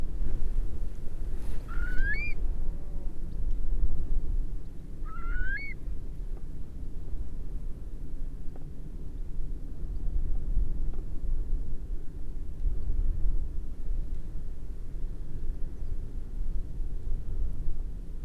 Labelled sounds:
Eurasian Curlew (Numenius arquata)
- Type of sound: call
- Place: Suffolk Coastal District, Suffolk, England, United Kingdom
- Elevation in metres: 0
- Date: 2014-11-13 08:33